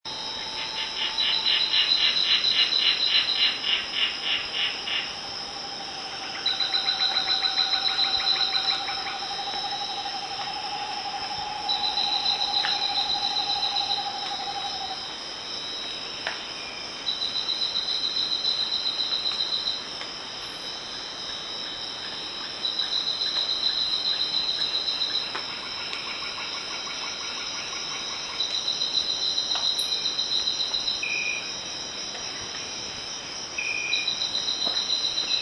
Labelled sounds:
Black-capped Screech Owl (Megascops atricapilla)
- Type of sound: song
- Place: RPPN Serra Bonita, Camacan, BA, Brazil
- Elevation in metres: 700
- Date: 2010-02-08 01:35